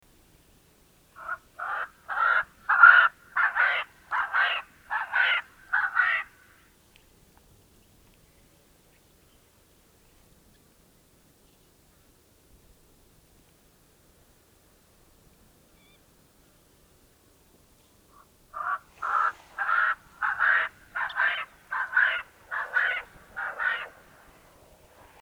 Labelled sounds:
Chestnut-naped Spurfowl (Pternistis castaneicollis)
- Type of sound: song
- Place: Sanetti Plateau, Ethiopia
- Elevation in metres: 4000
- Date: 2015-01-02 14:00
- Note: natural vocalization; song from a distant bird in a boulder field in sparse juniper woodland just below treeline